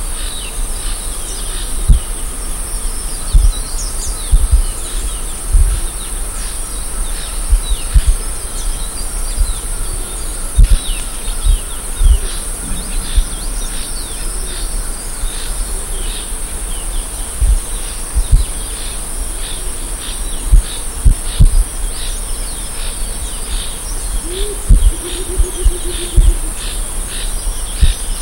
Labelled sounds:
Pink-headed Fruit Dove (Ptilinopus porphyreus)
- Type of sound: song